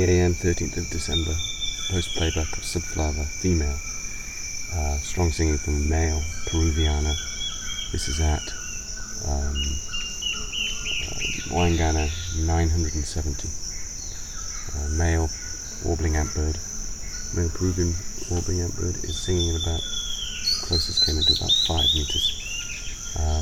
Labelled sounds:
Southern Chestnut-tailed Antbird (Sciaphylax hemimelaena)
- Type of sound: song